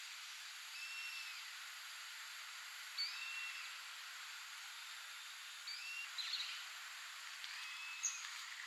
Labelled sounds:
Rusty-margined Flycatcher (Myiozetetes cayanensis)
- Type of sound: call
- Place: Ammo Dump Ponds, Colon Province, Panama
- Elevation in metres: 50
- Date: 2017-01-12 11:00